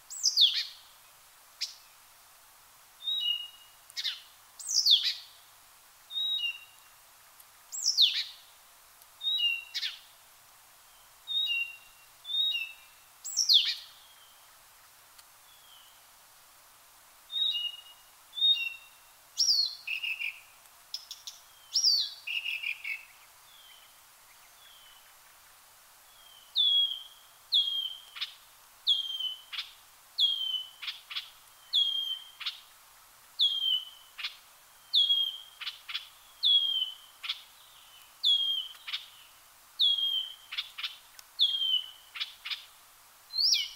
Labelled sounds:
Blyth's Reed Warbler (Acrocephalus dumetorum)